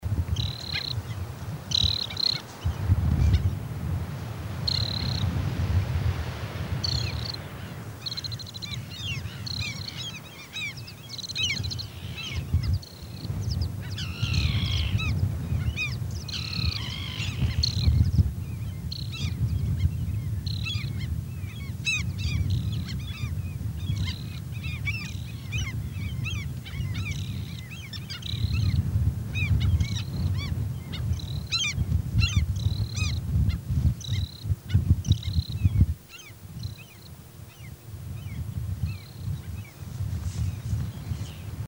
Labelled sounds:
Temminck's Stint (Calidris temminckii)
- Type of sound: calls of adult near young
- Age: adult
- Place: Hailuoto, Finland
- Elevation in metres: 2
- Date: 1982-07-01
- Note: Ref. tape B 192-210,204-219,-235,-236,-246,-248,-,,,-262